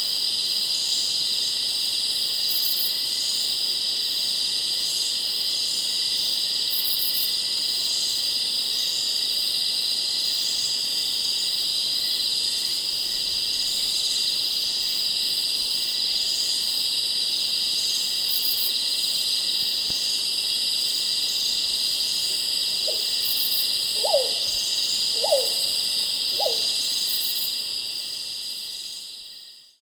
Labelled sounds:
Mottled Owl (Strix virgata)
- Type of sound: song